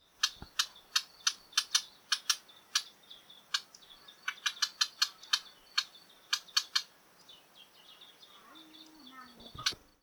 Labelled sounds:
Thick-billed Warbler (Arundinax aedon)
- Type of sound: call
- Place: Mekong channels, Sangthong district, Vientiane Prefecture, Laos
- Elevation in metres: 180
- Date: 2023-12-04 08:00